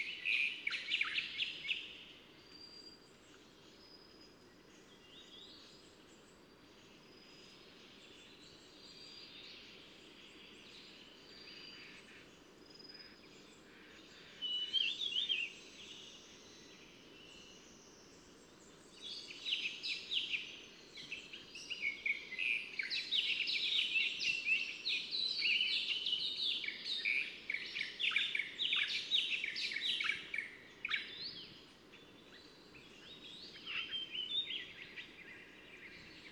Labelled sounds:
Bronzed Drongo (Dicrurus aeneus)
- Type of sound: song